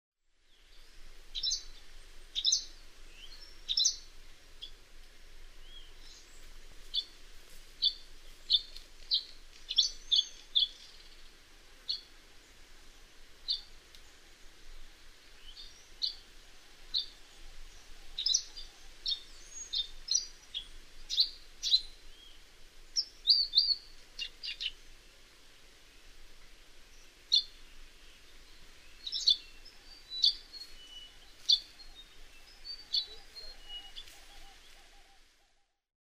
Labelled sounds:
African Blue Flycatcher (Elminia longicauda)